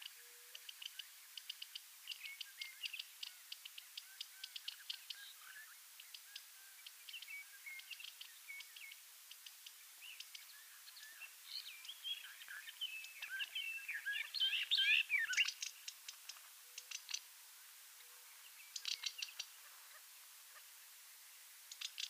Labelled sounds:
Grey Thrasher (Toxostoma cinereum)
- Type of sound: song